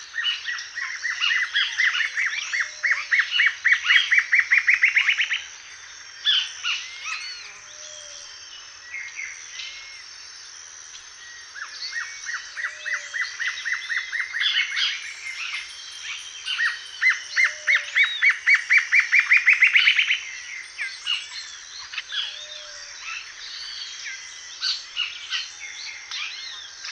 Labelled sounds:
Black-crested Antshrike (Sakesphorus canadensis)
- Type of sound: song